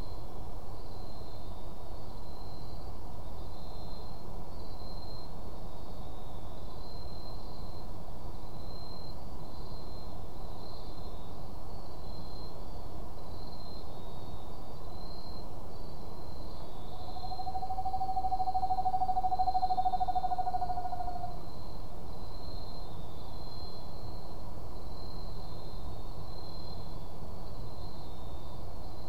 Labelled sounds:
Foothill Screech Owl (Megascops roraimae)